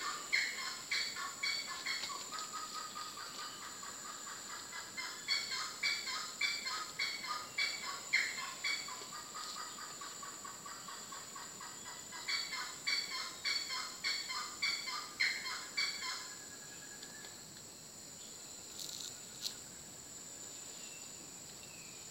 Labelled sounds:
Brown Wood Rail (Aramides wolfi)
- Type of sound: song